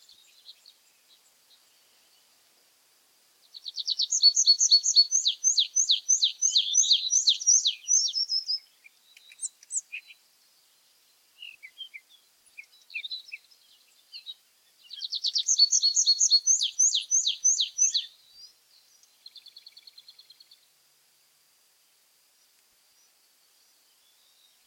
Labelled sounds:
Semicollared Flycatcher (Ficedula semitorquata)
- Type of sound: song